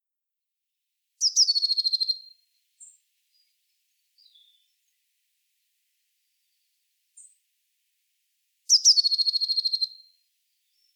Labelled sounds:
Eurasian Blue Tit (Cyanistes caeruleus)
- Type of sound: song
- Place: Essen-Werden, Ruhrgebiet, Nordrhein-Westfalen, Germany
- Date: 2017-02-06 07:36